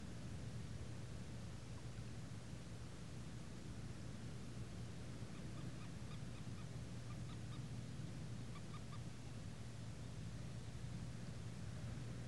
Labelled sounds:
Common Moorhen (Gallinula chloropus)
- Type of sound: nocturnal flight call
- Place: Derrynafinnia, County Cork, Ireland
- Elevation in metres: 0
- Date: 2022-05-27 02:00